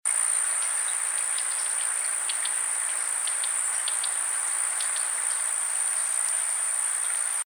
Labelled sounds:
Green Kingfisher (Chloroceryle americana)
- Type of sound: call
- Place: Refugio, Refugio County, Texas, United States
- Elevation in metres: 20
- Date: 2016-01-28 13:00
- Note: Natural tick calls from a female perched about <1m above creek